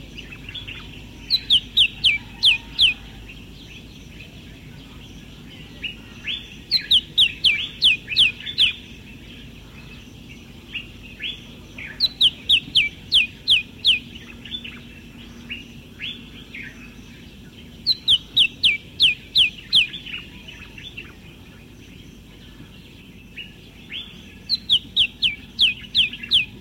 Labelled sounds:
Splendid Sunbird (Cinnyris coccinigastrus)
- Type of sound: song